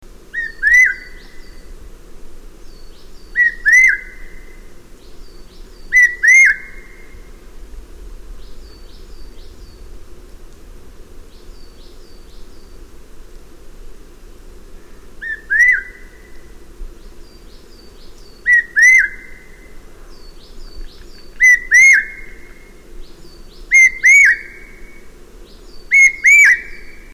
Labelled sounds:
Large Hawk-Cuckoo (Hierococcyx sparverioides)
- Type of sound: song
- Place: Xialongmen National Forest Reserve, Beijing, China